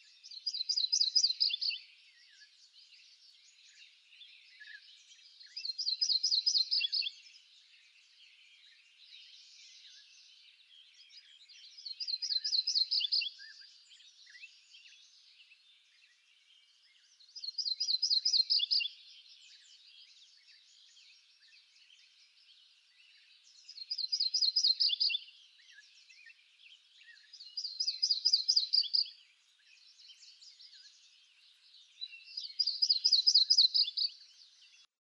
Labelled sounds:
MacGillivray's Warbler (Geothlypis tolmiei)
- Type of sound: song